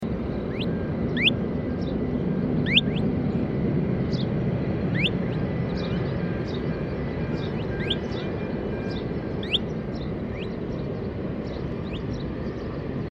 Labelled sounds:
Kentish Plover (Charadrius alexandrinus)
- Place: Tubli, Muḥāfaẓat al-ʿĀṣimah, Bahrain
- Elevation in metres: 0
- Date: 2021-04-11 08:30